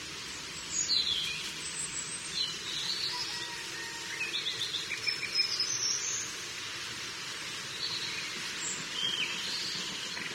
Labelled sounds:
African Reed Warbler (Acrocephalus baeticatus)
- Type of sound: song